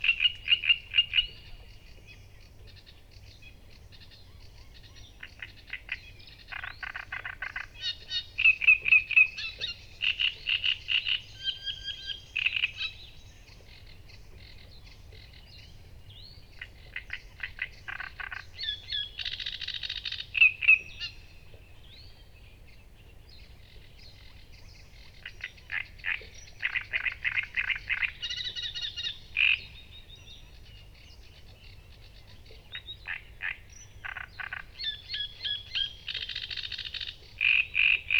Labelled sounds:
Great Reed Warbler (Acrocephalus arundinaceus)
- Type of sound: song